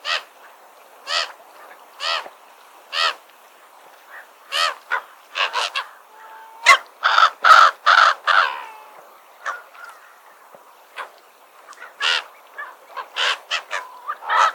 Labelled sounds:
Slender-billed Gull (Chroicocephalus genei)
- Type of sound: call